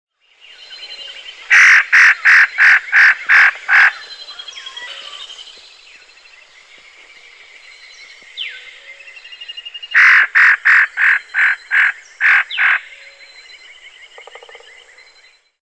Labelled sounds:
Great Antshrike (Taraba major)
- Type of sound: call
- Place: Gavilan road, Amazonas, Venezuela
- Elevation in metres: 100
- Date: 1997-03-28 06:00
- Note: ID certainty 100%. (Archiv. tape 58 side A track 1 seq. B)